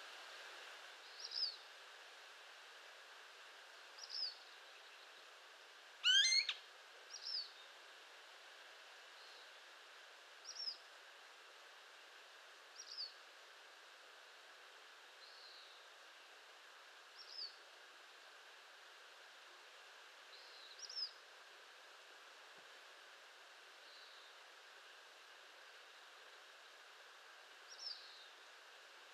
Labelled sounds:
Eared Quetzal (Euptilotis neoxenus)